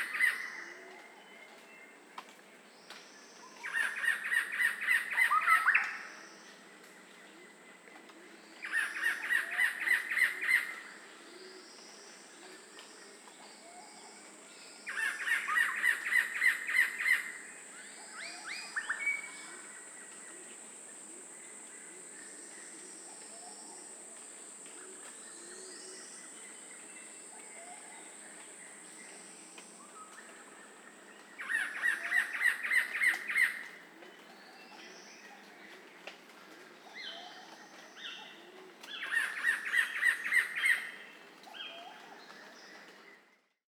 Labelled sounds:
Buff-breasted Paradise Kingfisher (Tanysiptera sylvia)
- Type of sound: song